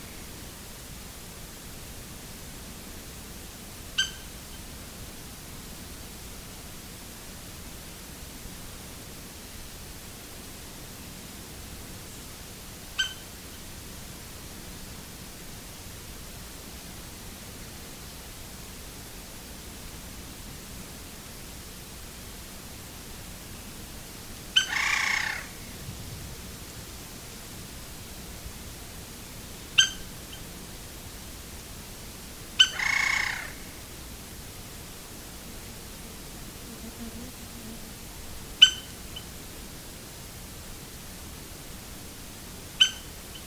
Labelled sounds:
Lineated Woodpecker (Dryocopus lineatus)